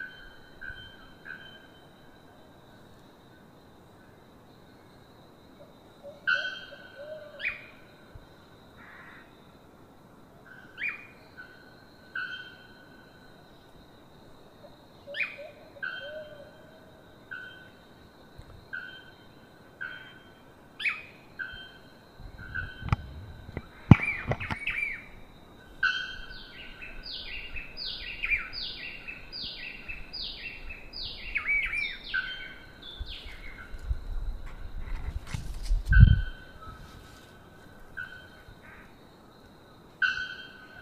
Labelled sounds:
Bare-throated Bellbird (Procnias nudicollis)
- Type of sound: song